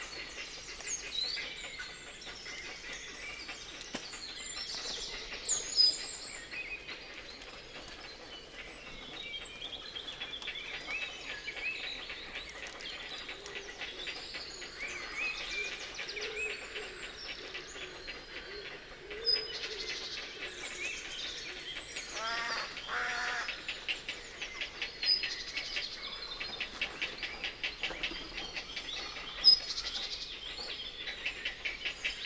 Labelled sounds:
Grey Heron (Ardea cinerea)